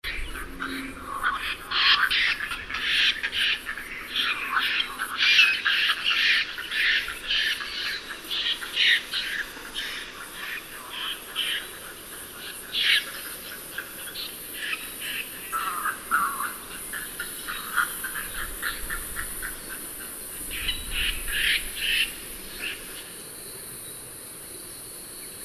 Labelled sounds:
Little Egret (Egretta garzetta)
- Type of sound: begging call
- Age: juvenile
- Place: Rose (near Arente), Cosenza, Calabria, Italy
- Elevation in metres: 140
- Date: 2013-07-08 09:30
- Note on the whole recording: In a mixed colony with Night Herons